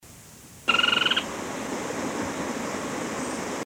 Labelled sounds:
Tschudi's Tapaculo (Scytalopus acutirostris)
- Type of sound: song
- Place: Huánuco: Carpish Tunnel, Peru
- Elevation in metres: 2760
- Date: 1983-08-05